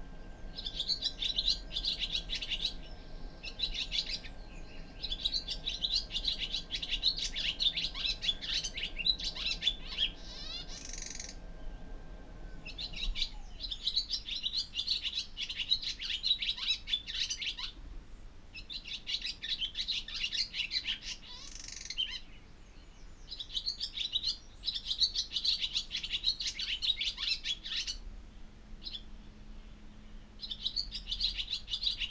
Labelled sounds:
Barn Swallow (Hirundo rustica)
- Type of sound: song